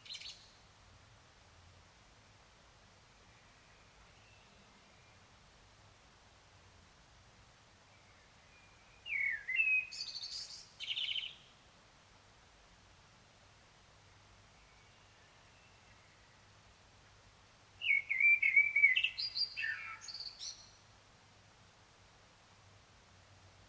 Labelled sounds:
Common Blackbird (Turdus merula)
- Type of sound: song